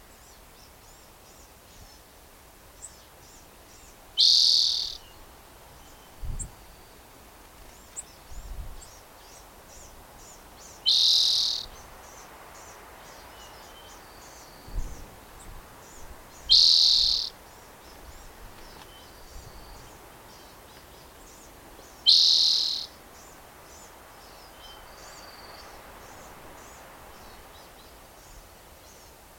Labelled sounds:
Spotted Towhee (Pipilo maculatus)
- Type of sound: song